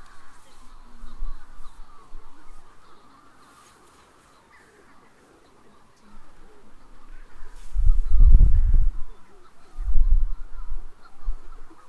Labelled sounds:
Manx Shearwater (Puffinus puffinus)